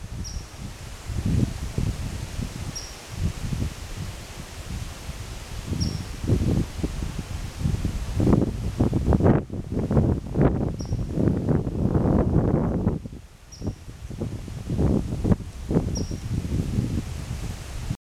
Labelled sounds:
Black Phoebe (Sayornis nigricans)
- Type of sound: call
- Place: Petoa, Santa Barbara, Honduras
- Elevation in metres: 240
- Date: 2012-08-21 11:00